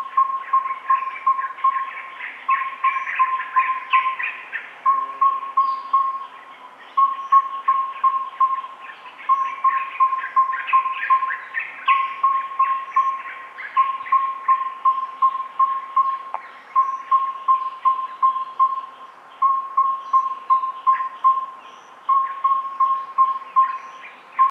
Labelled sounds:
Yellow-rumped Tinkerbird (Pogoniulus bilineatus)
- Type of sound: song